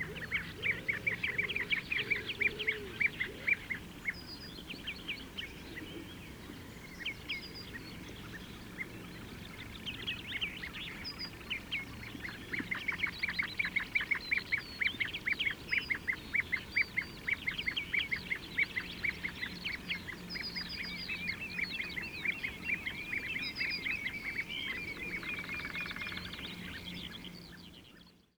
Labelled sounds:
Common Ringed Plover (Charadrius hiaticula)